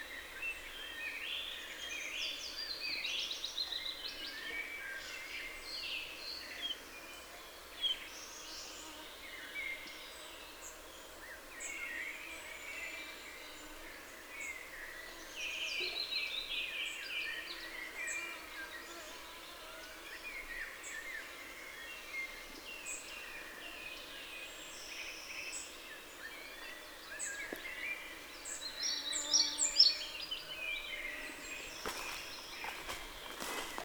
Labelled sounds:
Red-breasted Flycatcher (Ficedula parva)